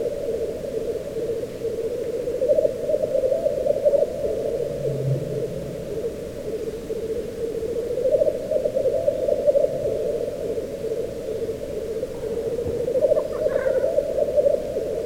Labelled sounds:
Black Grouse (Lyrurus tetrix)
- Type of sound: song